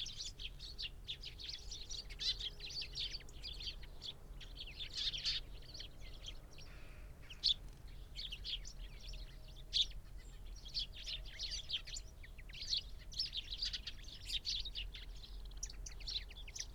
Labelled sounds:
Eurasian Tree Sparrow (Passer montanus)
- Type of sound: call